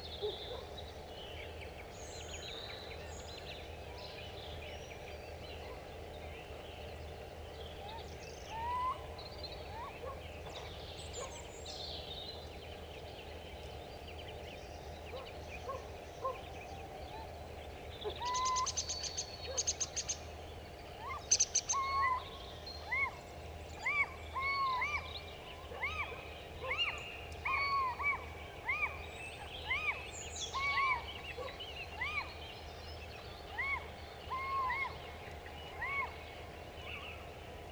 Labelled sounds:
Little Owl (Athene noctua)